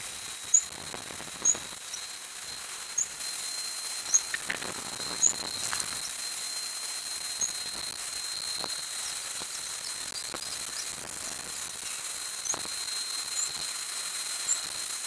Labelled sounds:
Mangrove Sunbird (Anthreptes gabonicus)
- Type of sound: song
- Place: Viana (near Belas), Viana, Luanda Province, Angola
- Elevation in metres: 10
- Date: 2023-08-01 04:00